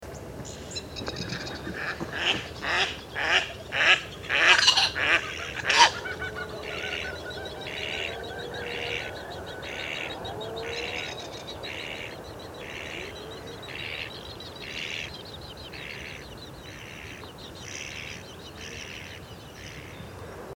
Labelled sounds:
Pacific Black Duck (Anas superciliosa)
- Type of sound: flight call
- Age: adult
- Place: Bakers Beach, Tasmania, Australia
- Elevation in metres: 10
- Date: 2020-07-29 10:30